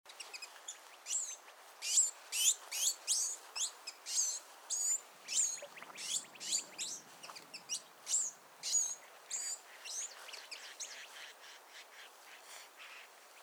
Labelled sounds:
Plain-tailed Warbling Finch (Microspingus alticola)
- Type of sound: call
- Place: Huascaran NP, E side Abra Portachuelo, Ancash dept., Peru
- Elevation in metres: 4250
- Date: 2012-06-06 13:00
- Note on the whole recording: Response to playback from a trio of individuals traveling quickly through Gynoxys shrubs in paramo-jalca habitat, mostly between 1-4m. No louder or more musical phrases noted. Photo: